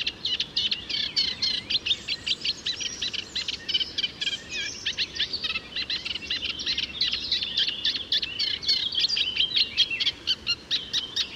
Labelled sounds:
Eurasian Reed Warbler (Acrocephalus scirpaceus)
- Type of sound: song